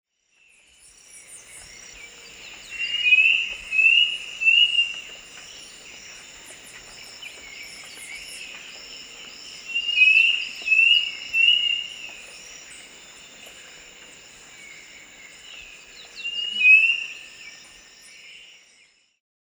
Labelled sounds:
Striped Cuckoo (Tapera naevia)
- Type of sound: duet
- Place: Esmeraldas: San Miguel, Río Cayapas, Ecuador
- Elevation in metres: 70